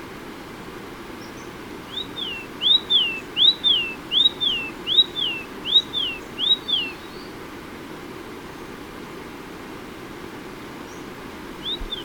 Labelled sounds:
Green-backed Tit (Parus monticolus)
- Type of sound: song